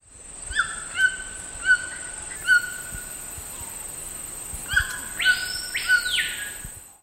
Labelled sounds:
White-throated Toucan (Ramphastos tucanus)
- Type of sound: song
- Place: Rio Grande forest reserve, Bolívar, Venezuela
- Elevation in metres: 160
- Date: 2015-02-06 17:00